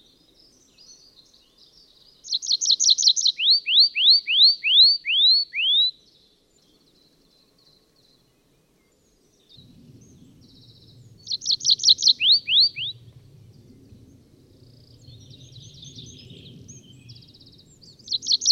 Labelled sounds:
Tree Pipit (Anthus trivialis)
- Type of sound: song